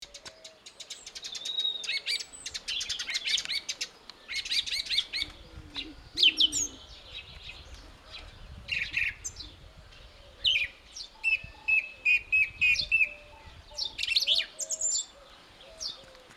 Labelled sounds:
Song Thrush (Turdus philomelos)
- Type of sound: song
- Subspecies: philomelos
- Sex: male
- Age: adult
- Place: Toky, Pidvolochys'kyi district, Ternopil's'ka oblast, Ukraine
- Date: 2021-04-09 07:03